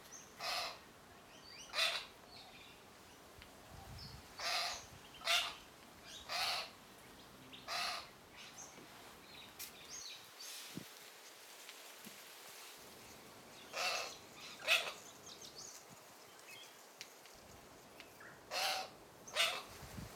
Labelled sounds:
Western Wattlebird (Anthochaera lunulata)
- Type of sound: call
- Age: adult
- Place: Mount Lawley, Western Australia, Australia
- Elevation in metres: 30
- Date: 2020-08-31 12:00
- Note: Some low frequency noise reduction